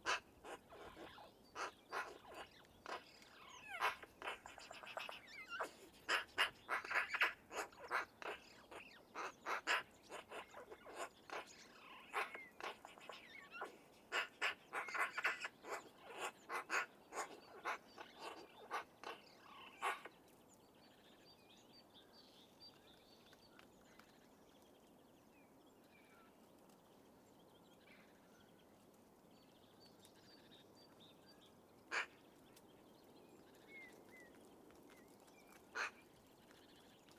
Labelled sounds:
Eurasian Magpie (Pica pica)